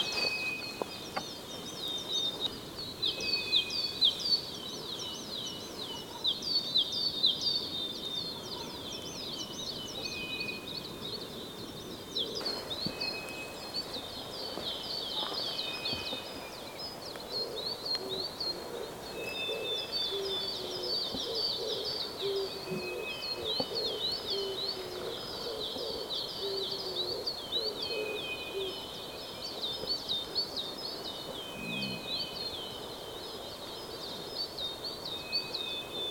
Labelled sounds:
White's Thrush (Zoothera aurea)
- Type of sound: song
- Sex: male
- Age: adult
- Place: Bogdain Khid, Bayanzurkh, Ulaanbaatar, Mongolia
- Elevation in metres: 1700
- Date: 2023-05-22 05:30